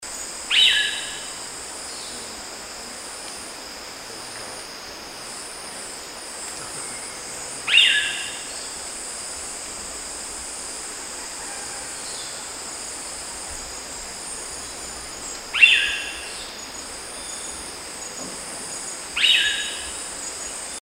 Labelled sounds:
Rufous Piha (Lipaugus unirufus)
- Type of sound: song
- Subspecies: unirufus
- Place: Los Cusingos, Alexander Skutch Farm, Costa Rica
- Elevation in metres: 700
- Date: 2012-07-07
- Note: Singing from the canopy along the forest walkway